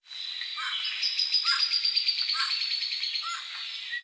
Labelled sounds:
Buff-fronted Foliage-gleaner (Dendroma rufa)
- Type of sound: song
- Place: Abra Patricia road, San Martín, Peru
- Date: 2008-01-04 09:00
- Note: ID certainty 90%. (Archiv. tape 526 side A track 16 seq. A)